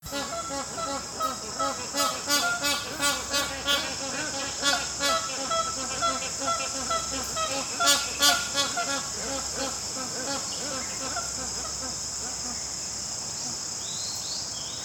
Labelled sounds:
Magpie Goose (Anseranas semipalmata)
- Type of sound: call
- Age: adult
- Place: Nightcliff, Darwin Municipality, Northern Territory, Australia
- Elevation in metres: 10
- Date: 2022-12-05 06:01
- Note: vocalisations of three birds (or possibly two of three birds) that had just landed in top of palm tree